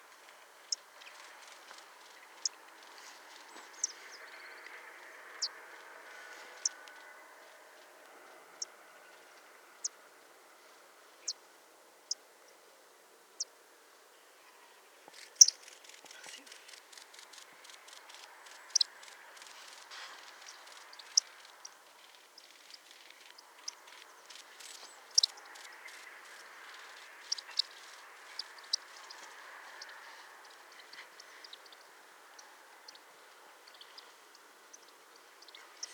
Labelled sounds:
Yellowhammer (Emberiza citrinella)
- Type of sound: call, flight call, various calls
- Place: Buc, Yvelines, Île-de-France, France
- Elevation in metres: 150
- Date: 2019-08-31 07:00